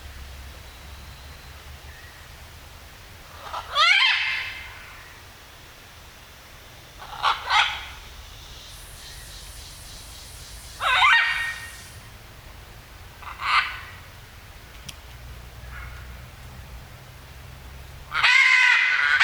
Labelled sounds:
Red-and-green Macaw (Ara chloropterus)
- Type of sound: call